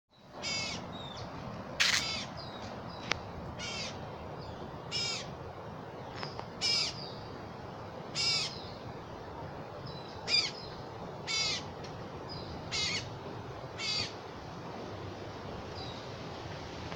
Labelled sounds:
Grey Catbird (Dumetella carolinensis)
- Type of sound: call
- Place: Xalapa Enríquez, Xalapa, Veracruz, Mexico
- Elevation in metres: 1300
- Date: 2018-01-08 11:00